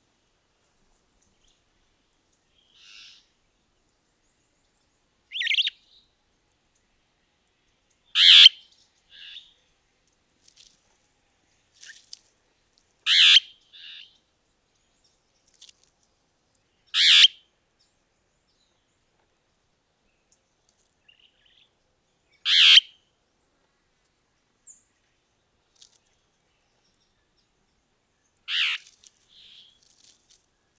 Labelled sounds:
Lesser Blue-eared Starling (Lamprotornis chloropterus)
- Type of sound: call